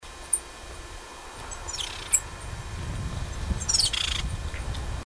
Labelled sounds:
Slaty Flowerpiercer (Diglossa plumbea)
- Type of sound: call
- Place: Cerro de la Muerte, Talamanca Range, Costa Rica
- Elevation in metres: 3200
- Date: 2014-01-19 09:00